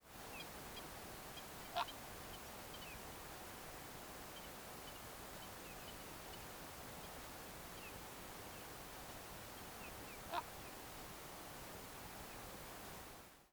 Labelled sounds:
Northern Raven (Corvus corax)
- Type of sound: flight call
- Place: Gäfner Höhe, Laterns, Vorarlberg, Austria
- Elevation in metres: 1800
- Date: 2021-10-20 13:25
- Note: mountain pass, 1790m asl